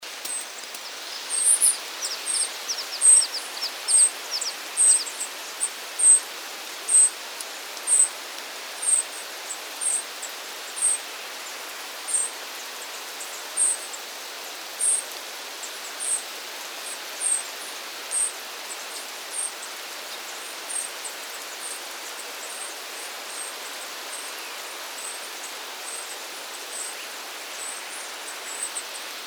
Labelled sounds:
Golden-crowned Tanager (Iridosornis rufivertex)
- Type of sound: call
- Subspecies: rufivertex
- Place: Sangay National Park, Morona-Santiago, Ecuador
- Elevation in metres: 3430
- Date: 2010-01-09 07:32
- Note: There were at least two birds. After playback